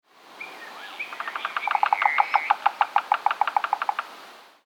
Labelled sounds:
Bearded Woodpecker (Chloropicus namaquus)
- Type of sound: drumming
- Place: Mjejane Private Game Reserve, Hectorspruit, Mpumalanga, South Africa
- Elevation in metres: 220
- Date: 2016-06-20 07:30
- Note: Clearly, two birds are involved and I would presume a pair - a sort of drumming duet. This is from taller dead trees emerging from dry, riverine woodland. A bit distant, so filtered and amplified